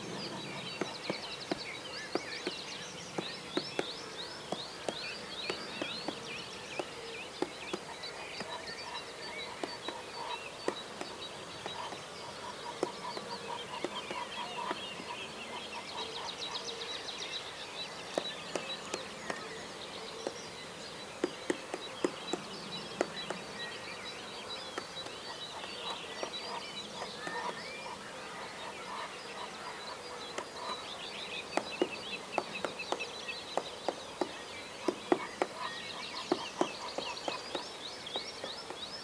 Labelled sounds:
Black Woodpecker (Dryocopus martius)
- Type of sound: drumming
- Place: Kalmthout, Antwerpen, Vlaanderen, Belgium
- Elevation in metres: 30
- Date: 2019-04-07 00:00
- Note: Searching for food in dead trunks